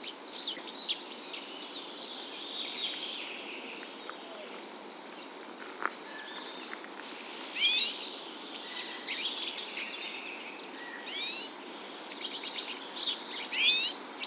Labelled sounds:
Pine Siskin (Spinus pinus)